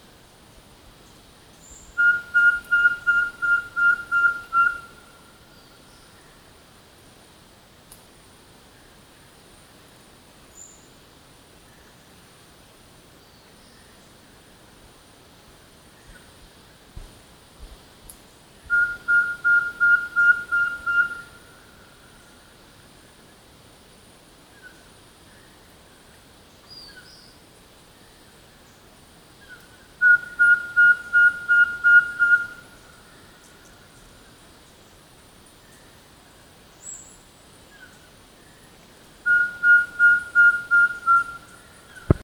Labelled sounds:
Central American Pygmy Owl (Glaucidium griseiceps)
- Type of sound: song